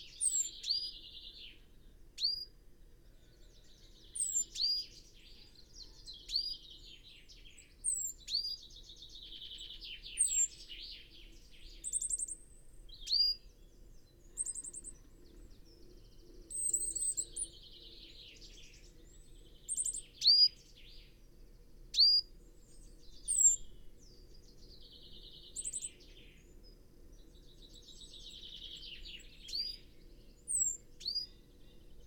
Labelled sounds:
Coal Tit (Periparus ater)